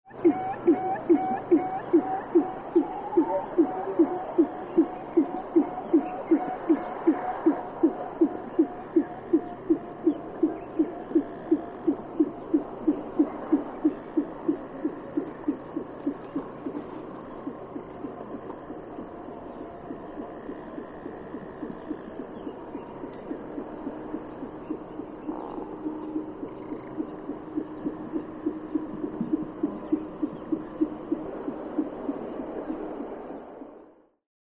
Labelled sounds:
Red-chested Flufftail (Sarothrura rufa)